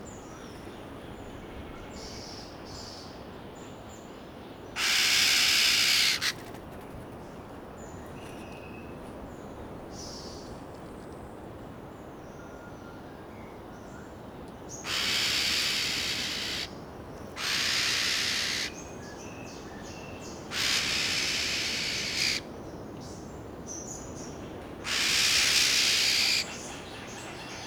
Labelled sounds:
Seychelles Magpie-Robin (Copsychus sechellarum)
- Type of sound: call
- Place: Cousin Island Special Reserve, Seychelles
- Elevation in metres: 20
- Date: 2022-01-23 10:30